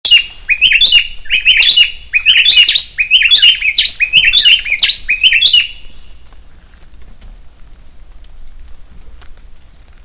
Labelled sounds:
Grey-breasted Wood Wren (Henicorhina leucophrys)
- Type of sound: song
- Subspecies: leucophrys
- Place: Parque Natural Chicaque, Cundinamarca, Colombia
- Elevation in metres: 2600
- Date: 2017-02-19 06:30